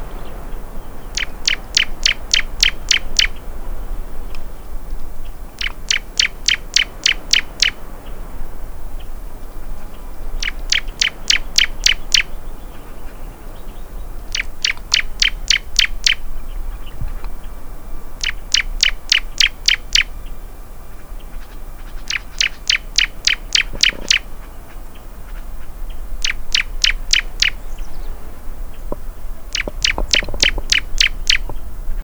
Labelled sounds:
Grey-backed Camaroptera (Camaroptera brevicaudata)
- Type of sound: song